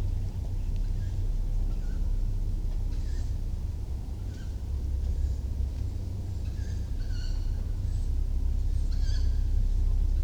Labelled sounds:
Tawny Owl (Strix aluco)